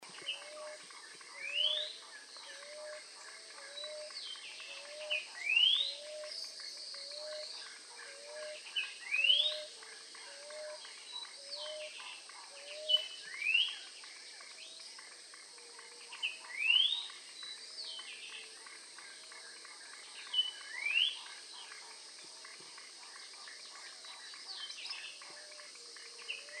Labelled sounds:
Common Ground Dove (Columbina passerina)
- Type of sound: song
- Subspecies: pallescens
- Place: Las Cabras, Álamos, Sonora, Mexico
- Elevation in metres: 300
- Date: 2018-07-21 07:09